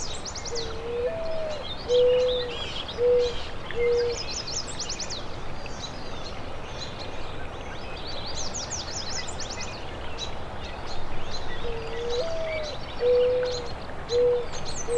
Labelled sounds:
Mourning Dove (Zenaida macroura)
- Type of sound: song